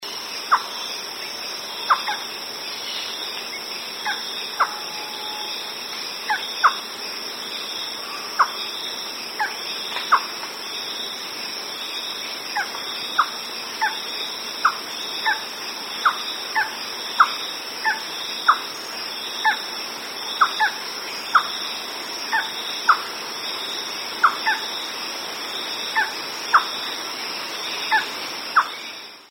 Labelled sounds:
White-shouldered Antshrike (Thamnophilus aethiops)
- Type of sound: call
- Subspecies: juruanus
- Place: Reserva Extrativista Alto Juruá. Pedra Pintada, Brazil
- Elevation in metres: 230
- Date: 1999-09-16 11:30
- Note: Várzea forest. Pair calling